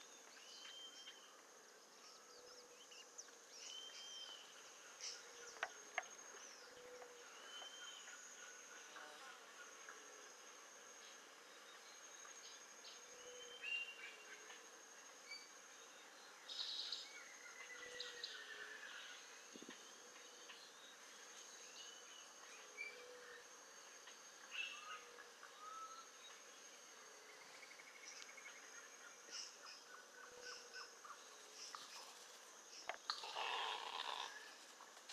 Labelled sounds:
Thrush-like Wren (Campylorhynchus turdinus)